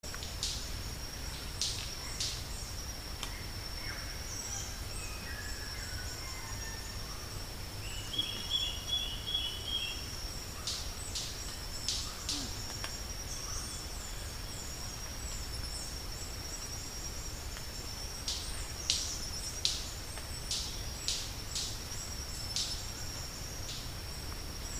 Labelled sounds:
White-bearded Manakin (Manacus manacus)
- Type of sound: wing-beats
- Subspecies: gutturosus
- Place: RPPN Gargaú, Santa Rita-PB, Paraíba, Brazil
- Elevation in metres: 30
- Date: 2022-08-16 07:00